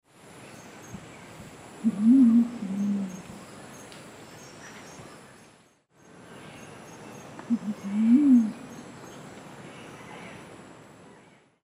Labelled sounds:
Pinon's Imperial Pigeon (Ducula pinon)
- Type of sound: song
- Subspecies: jobiensis
- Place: Iniok, East Sepik Province, Papua New Guinea
- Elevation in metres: 45
- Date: 2010-06-14 09:55